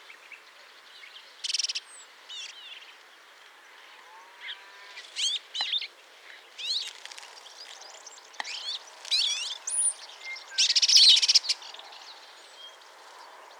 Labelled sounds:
Rock Sparrow (Petronia petronia)
- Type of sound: alarm call, call, flight call
- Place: Poussan, Hérault, Occitanie, France
- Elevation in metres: 50
- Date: 2018-05-20 06:00